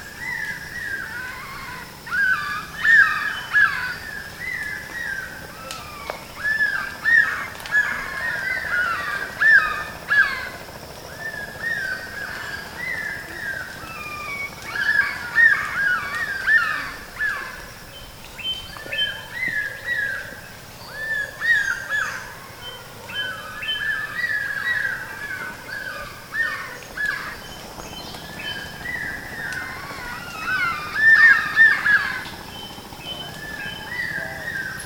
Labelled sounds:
Stork-billed Kingfisher (Pelargopsis capensis)
- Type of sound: call